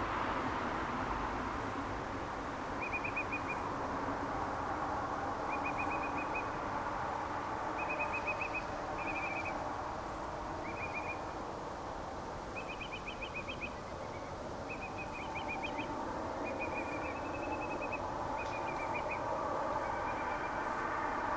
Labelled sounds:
Eurasian Whimbrel (Numenius phaeopus)
- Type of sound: nocturnal flight call